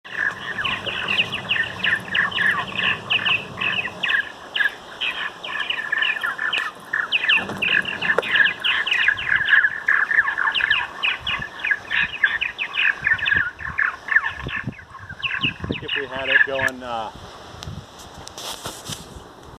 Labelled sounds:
Purple Martin (Progne subis)
- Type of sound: call, song
- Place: Rio Negro, Brazil
- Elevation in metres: 10
- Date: 2019-03-07 18:30
- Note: Recording of a purple martin roost that perched at a fluvial island in Rio Negro during the end of the 2019 season in Brazil. Thanks to Mario Cohn-Haft for allowing me to join in on this expedition